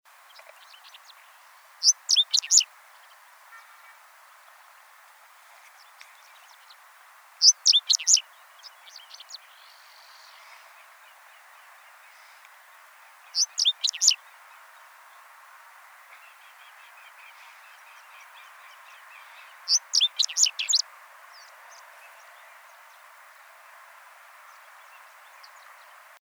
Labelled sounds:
Correndera Pipit (Anthus correndera)
- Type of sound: song
- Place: La Paz Department, Bolivia
- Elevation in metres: 4000
- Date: 2009-09-26 08:30
- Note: Some songs sung in response to playback from the ground in tall grassy marsh in puna